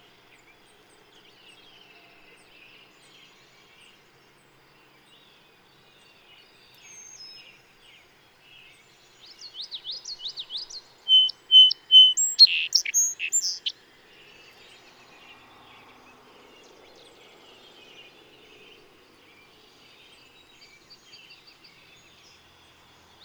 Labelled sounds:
Song Sparrow (Melospiza melodia)
- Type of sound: song